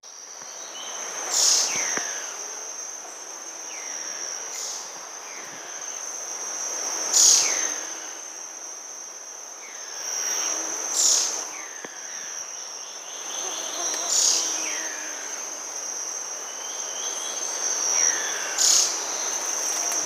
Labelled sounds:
Spotted Antbird (Hylophylax naevioides)
- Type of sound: alarm call
- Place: Reserva El Copal, Cartago, Costa Rica
- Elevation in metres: 1000
- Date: 2019-08-28 17:00
- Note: at an antswarm, outnumbered by bicolored and Zeledon's antbirds